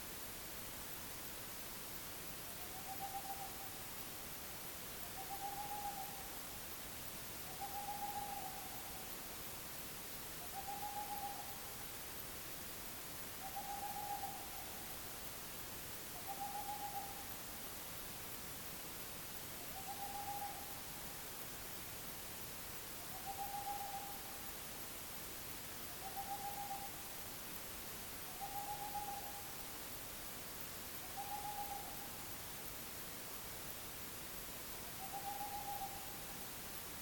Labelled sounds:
Boreal Owl (Aegolius funereus)